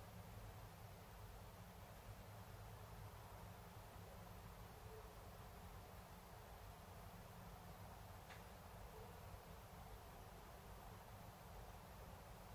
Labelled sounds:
Tawny Owl (Strix aluco)
- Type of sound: song